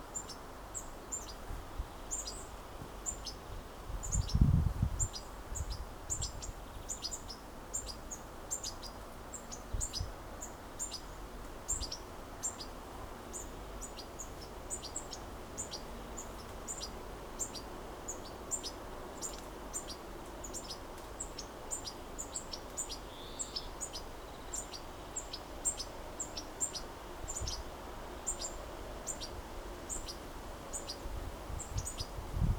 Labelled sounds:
European Goldfinch (Carduelis carduelis)